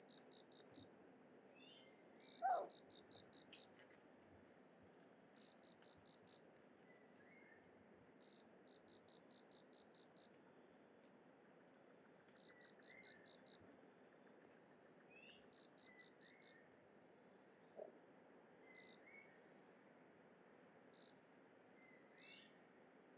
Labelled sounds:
Collared Scops Owl (Otus lettia)
- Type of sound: duet
- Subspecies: erythrocampe
- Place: Pak Sha O, Sai Kung District, New Territories, Hong Kong, China
- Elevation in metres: 70
- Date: 2021-04-19 19:00
- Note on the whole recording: Evergreen broadleaf secondary forest. Presumed to be a duet with the higher-pitched note being the female (based on Konig and Weick). Normalised, 10dB NR, 24dB LP 3kHz, 24dB HP 200Hz